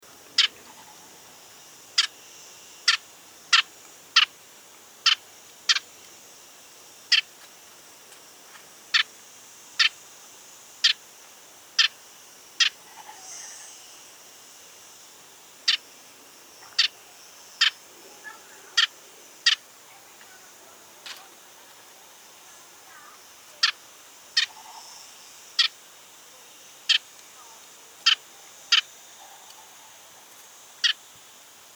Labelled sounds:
Balearic Warbler (Curruca balearica)
- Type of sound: call
- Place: Vall de Boquer, Mallorca, Spain
- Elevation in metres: 80
- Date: 2019-08-08